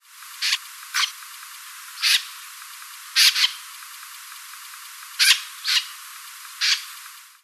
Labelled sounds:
Common Snipe (Gallinago gallinago)
- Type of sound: flight call
- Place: Momas, Pyrénées-Atlantiques, Aquitaine, France
- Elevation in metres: 150
- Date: 2013-09-06 09:00
- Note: 3 birds flying above the lake